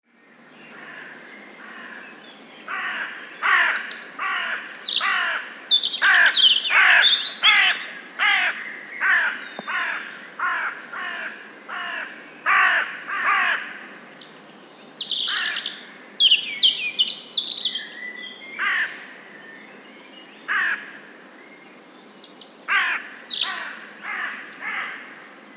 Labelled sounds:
Carrion Crow (Corvus corone)
- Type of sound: alarm call
- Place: Naturpark Stromberg-Heuchelberg, Baden-Württemberg, Germany
- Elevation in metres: 320
- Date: 2014-06-05